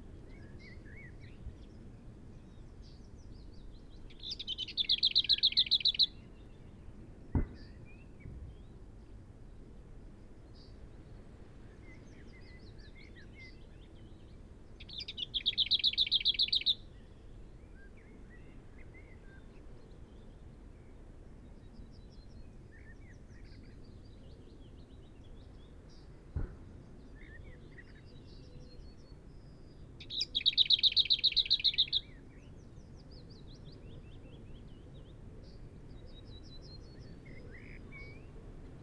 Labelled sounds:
Lesser Whitethroat (Curruca curruca)
- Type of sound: song